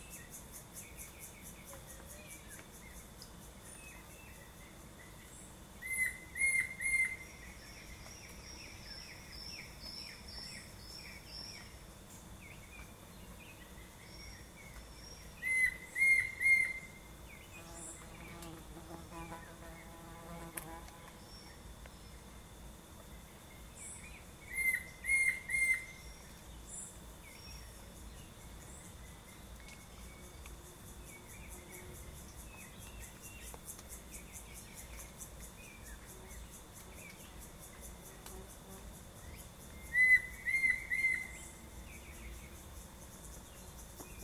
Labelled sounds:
White-bellied Antpitta (Grallaria hypoleuca)
- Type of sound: song